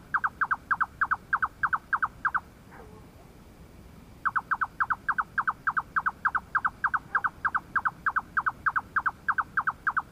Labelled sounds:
Red-necked Nightjar (Caprimulgus ruficollis)